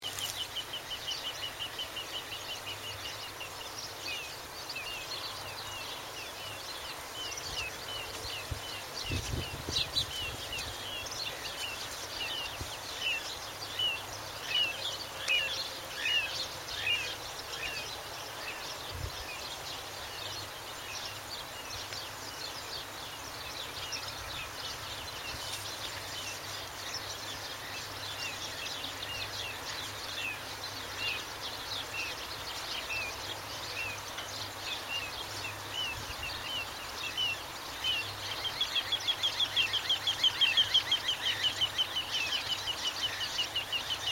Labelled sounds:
Little Ringed Plover (Charadrius dubius)
- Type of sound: song
- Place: La Teste-de-Buch, Gironde, Aquitaine, France
- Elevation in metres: 0
- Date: 2013-04-03 10:00